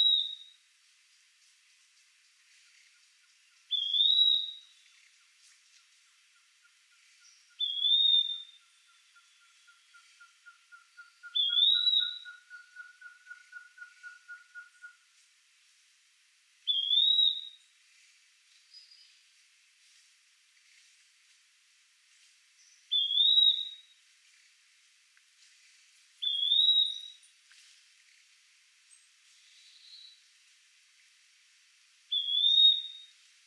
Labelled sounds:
Eastern Wood Pewee (Contopus virens)
- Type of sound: call